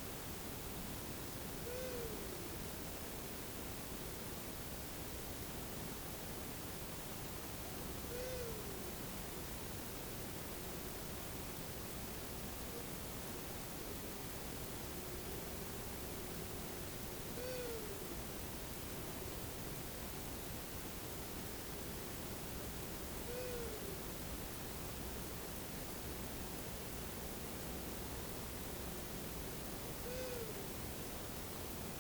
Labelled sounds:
Long-eared Owl (Asio otus)